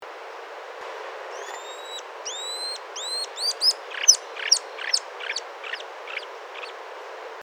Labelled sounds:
Lanceolated Monklet (Micromonacha lanceolata)
- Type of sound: call
- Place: Villa Rica area, Pasco, Peru
- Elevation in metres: 1450
- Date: 2009-11-22 17:00
- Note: in response to playback, at extremely close range. The churring notes at the end were barely audible. Lots of water noise in the background